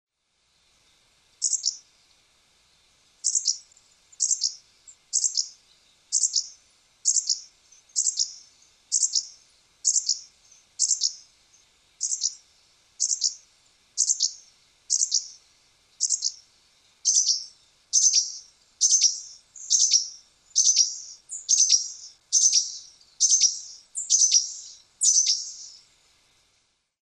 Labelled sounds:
Lesser Violetear (Colibri cyanotus)
- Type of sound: Song
- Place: Alrededores de Roncesvalles_Tolima, Colombia
- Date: 2000-01-08
- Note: Two birds perched